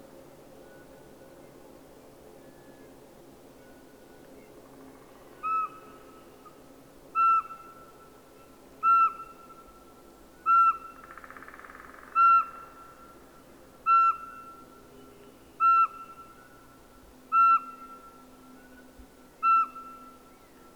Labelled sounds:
Eurasian Pygmy Owl (Glaucidium passerinum)
- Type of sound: song
- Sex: male
- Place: Gmina Szudziałowo, Sokółka County, podlaskie, Poland
- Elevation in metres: 170
- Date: 2015-03-10 05:30